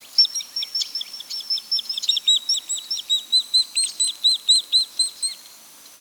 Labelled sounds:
Comb-crested Jacana (Irediparra gallinacea)
- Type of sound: alarm call, call
- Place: Landsborough, Sunshine Coast Regional, Queensland, Australia
- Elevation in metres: 30
- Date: 2018-09-14 15:30
- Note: Dispute between pair